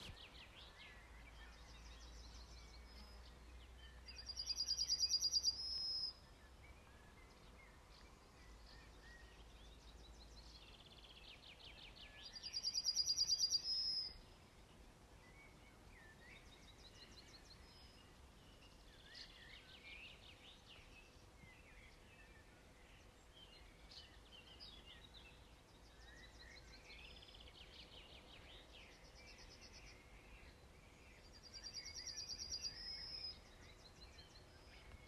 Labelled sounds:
Yellowhammer (Emberiza citrinella)
- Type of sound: song
- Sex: male
- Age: adult
- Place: Horní Řasnice, Liberec, Liberecký kraj, Czech Republic
- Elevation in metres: 400
- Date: 2020-06-10 16:30